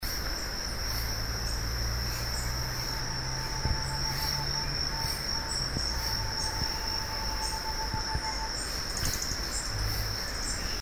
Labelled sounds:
Rufous-and-white Wren (Thryophilus rufalbus)
- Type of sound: song
- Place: Vereda Guanata, Zetaquirá, Boyacá, Colombia
- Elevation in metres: 1500
- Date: 2017-03-31 17:03
- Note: In a shade-grown coffee